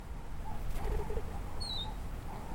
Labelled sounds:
Ruaha Chat (Myrmecocichla collaris)
- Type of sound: call
- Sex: female
- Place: Manyoni, Singida, Tanzania
- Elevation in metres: 1400
- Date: 2014-07-29 16:50